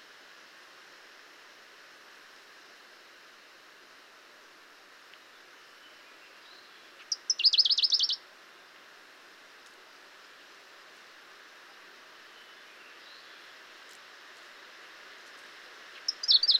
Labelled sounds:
Yellow-streaked Warbler (Phylloscopus armandii)
- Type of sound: song